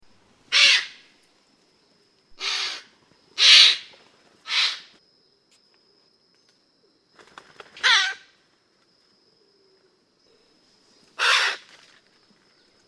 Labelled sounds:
Western Parotia (Parotia sefilata)
- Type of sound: call
- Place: Arfak Mountains, Vogelkop, Papua, Indonesia
- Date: 2009-08-02
- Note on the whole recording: Adult male on display ground